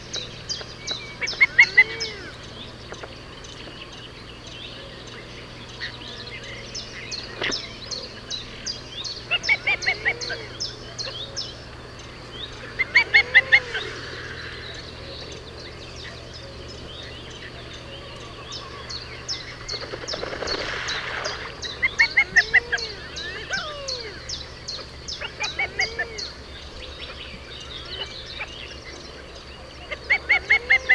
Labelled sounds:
Common Pochard (Aythya ferina)